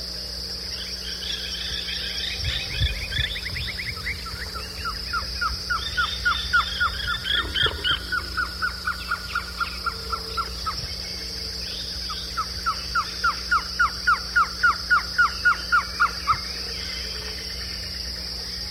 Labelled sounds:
Blue-crowned Trogon (Trogon curucui)
- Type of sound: song